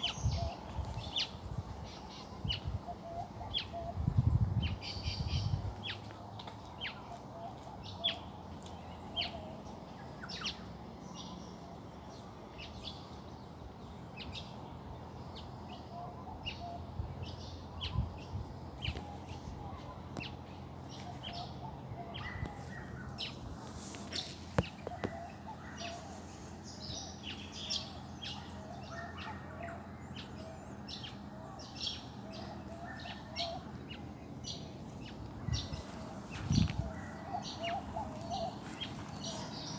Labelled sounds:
White-gaped Honeyeater (Stomiopera unicolor)
- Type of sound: call